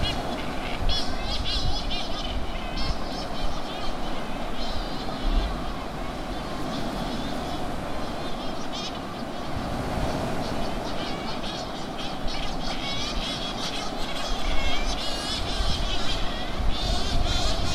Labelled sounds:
Cory's Shearwater (Calonectris borealis)